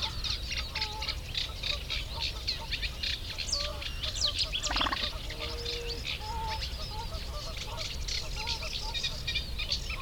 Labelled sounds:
Eurasian Reed Warbler (Acrocephalus scirpaceus)
- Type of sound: song